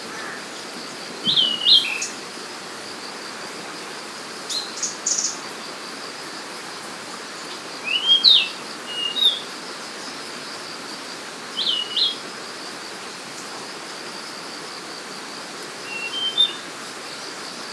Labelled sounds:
Ryukyu Flycatcher (Ficedula owstoni)
- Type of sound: song
- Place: Taketomi-chō, Yaeyama-gun, Okinawa-ken, Japan
- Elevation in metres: 10
- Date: 2018-03-05 10:00
- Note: A young male singing from a concealed position within dense second growth bordering a stream, perched at eye level